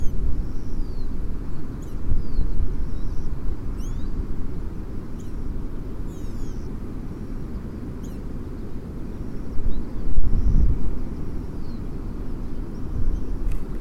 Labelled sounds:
Atlantic Canary (Serinus canaria)
- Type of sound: call
- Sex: male
- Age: adult
- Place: Punta del Hidalgo (La Laguna), Tenerife, Canary Islands, Spain
- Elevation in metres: 10
- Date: 2023-02-23 16:30
- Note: There was a male calling close to my position, and another individual nearby. The species is quite common in the area